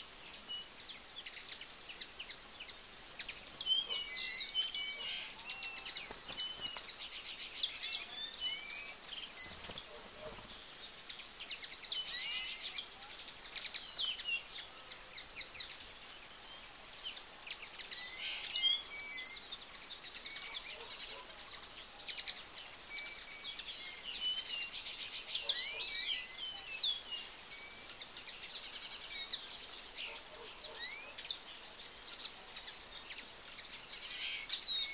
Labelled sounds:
Common Linnet (Linaria cannabina)